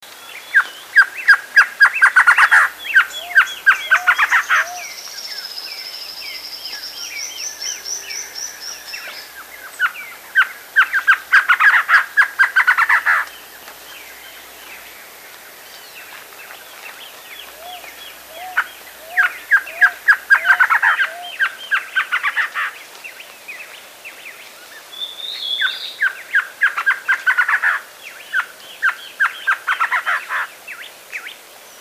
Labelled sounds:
Silvery-cheeked Antshrike (Sakesphorus cristatus)
- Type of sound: song
- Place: Boa Nova, Bahia, Brazil
- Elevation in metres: 830
- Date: 2010-02-11